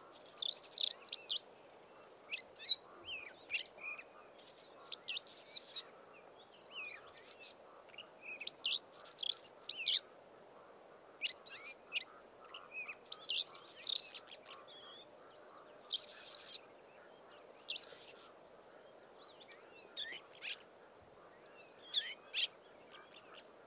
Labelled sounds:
Fiscal Flycatcher (Melaenornis silens)
- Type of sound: song